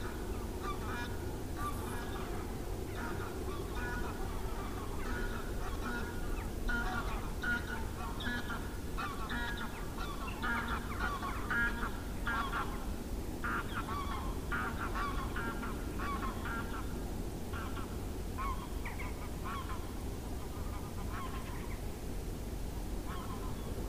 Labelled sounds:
Greylag Goose (Anser anser)
- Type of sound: flight call
- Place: Roosendaal, Roosendaal, Noord-Brabant, Netherlands
- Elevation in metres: 10
- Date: 2021-10-31 08:32